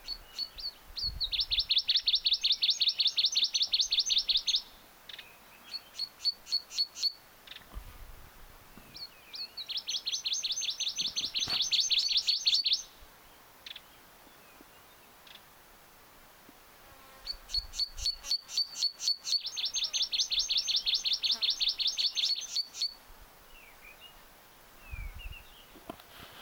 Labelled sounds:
Barratt's Warbler (Bradypterus barratti)
- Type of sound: call